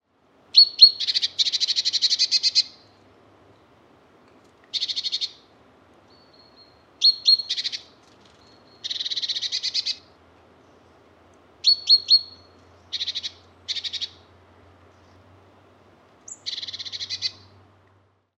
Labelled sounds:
Great Tit (Parus major)
- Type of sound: call
- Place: Baggböle, Umeå, Västerbottens län, Sweden
- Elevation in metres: 10
- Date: 2022-11-14 09:30